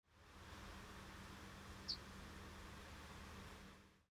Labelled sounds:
Yellowhammer (Emberiza citrinella)
- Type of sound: flight call, nocturnal flight call
- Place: Premià de Mar, Spain
- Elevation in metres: 0
- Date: 2022-03-03 03:30